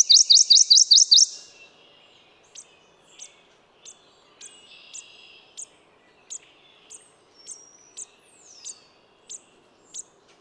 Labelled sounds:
Prothonotary Warbler (Protonotaria citrea)